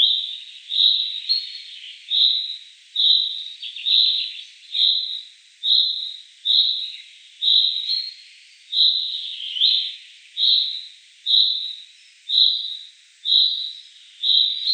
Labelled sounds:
Common Chaffinch (Fringilla coelebs)